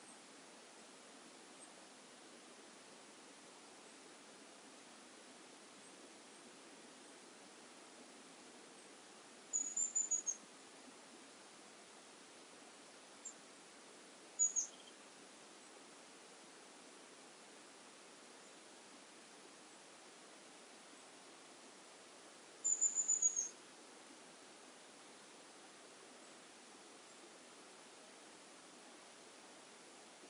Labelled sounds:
European Crested Tit (Lophophanes cristatus)
- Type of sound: call